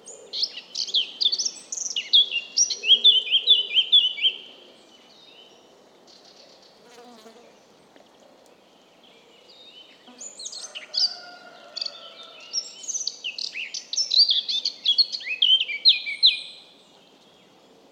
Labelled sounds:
Eurasian Blackcap (Sylvia atricapilla)
- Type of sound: song